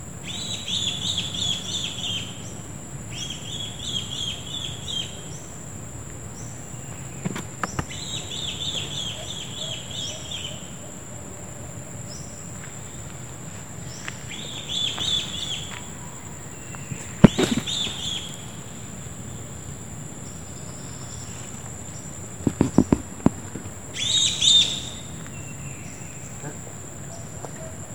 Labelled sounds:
Bar-bellied Cuckooshrike (Coracina striata)
- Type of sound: call
- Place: Mount Makiling, Luzon, Philippines
- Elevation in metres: 1000
- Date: 2016-02-23 05:30
- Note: No significant changes in the recordings. Recorded from real environment using a smart phone